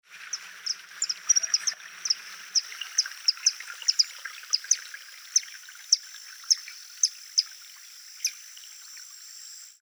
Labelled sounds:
Malachite Kingfisher (Corythornis cristatus)
- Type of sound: call, flight call
- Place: Mabamba Bay, Busiro (near Entebbe), Wakiso, Central Region, Uganda
- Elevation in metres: 1100
- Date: 2015-02-22 07:49